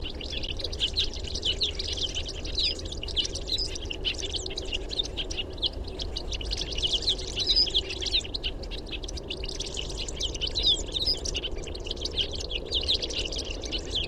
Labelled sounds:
Elegant Euphonia (Chlorophonia elegantissima)
- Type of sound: song
- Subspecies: rileyi
- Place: Cerro Viejo San Augustin Cuyutlan, Jalisco, Mexico
- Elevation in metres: 1800
- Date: 2017-01-10 08:30
- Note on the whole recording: wildtronics mono amplified dr05 Scrub a group of 10 Elegant euphonias all together